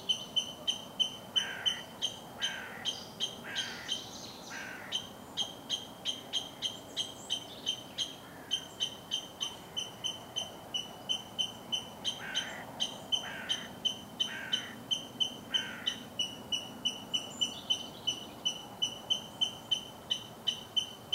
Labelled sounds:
Water Rail (Rallus aquaticus)
- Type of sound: call